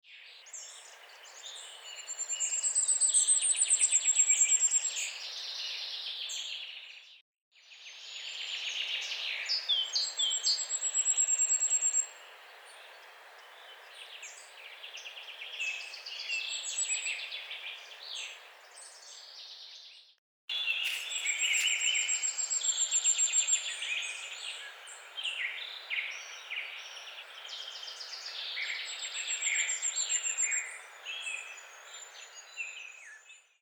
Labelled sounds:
Common Firecrest (Regulus ignicapilla)
- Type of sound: call, song
- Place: Gmina Iłowo-Osada (near Iłowo-Osada), Działdowo County, Warmian-Masurian Voivodeship, Poland
- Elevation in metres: 160
- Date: 2014-05-23 08:30